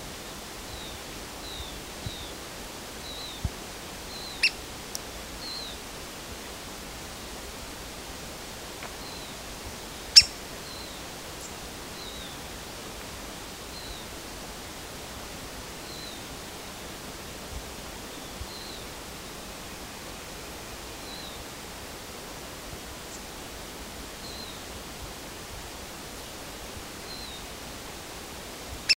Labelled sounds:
Brown-fronted Woodpecker (Dendrocoptes auriceps)
- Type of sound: call